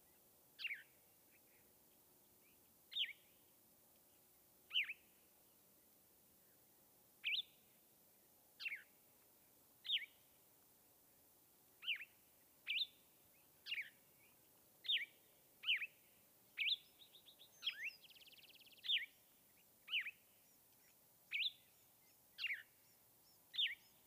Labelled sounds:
Grey Vireo (Vireo vicinior)
- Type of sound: song